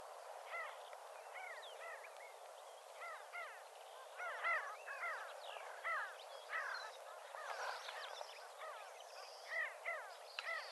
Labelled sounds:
Pin-tailed Sandgrouse (Pterocles alchata)
- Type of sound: flight call
- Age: adult
- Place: Timoneda d'Alfés, Segrià, Catalunya, Spain
- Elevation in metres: 190
- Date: 2020-03-07 08:30